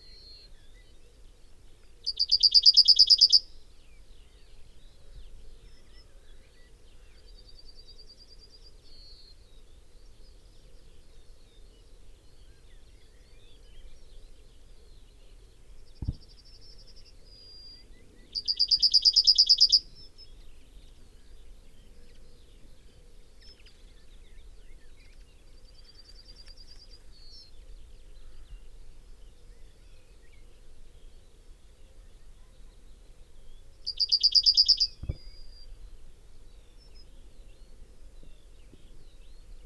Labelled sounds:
Yellowhammer (Emberiza citrinella)
- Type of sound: song